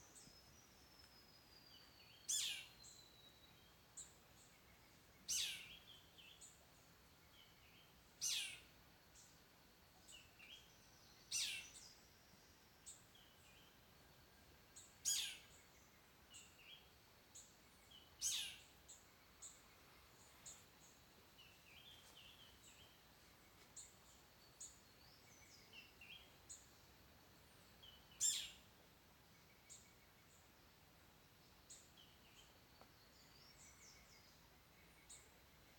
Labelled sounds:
Black-throated Grosbeak (Saltator fuliginosus)
- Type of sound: call
- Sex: male
- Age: adult
- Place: Núcleo Cabuçu - Parque Estadual Cantareira, Guarulhos, São Paulo, Brazil
- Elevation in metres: 850
- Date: 2019-07-26 09:49